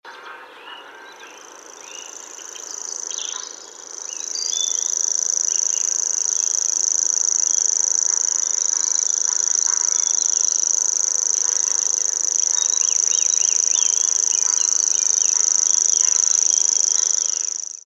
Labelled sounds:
Common Grasshopper Warbler (Locustella naevia)
- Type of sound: song
- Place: Geel, Antwerpen, Vlaanderen, Belgium
- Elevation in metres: 20
- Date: 2020-05-03 21:35